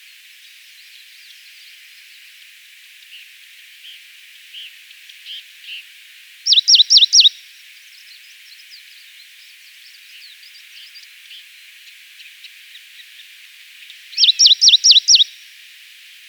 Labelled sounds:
Dusky Warbler (Phylloscopus fuscatus)
- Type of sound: song